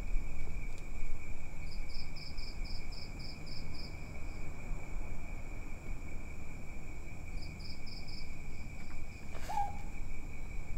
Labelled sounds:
Collared Scops Owl (Otus lettia)
- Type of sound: song